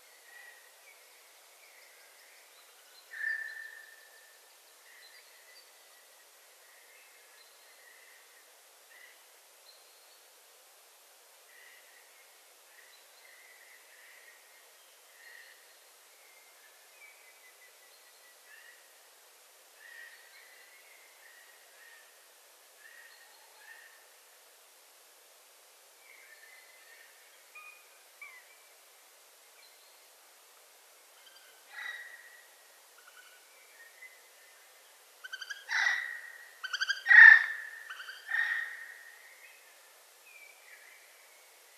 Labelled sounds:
Eurasian Jay (Garrulus glandarius)
- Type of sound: call